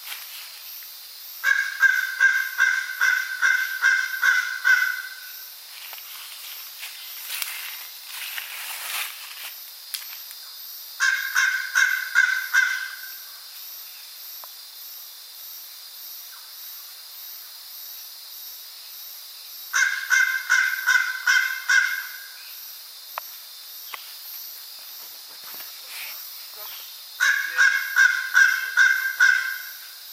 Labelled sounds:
Bismarck Crow (Corvus insularis)
- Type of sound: call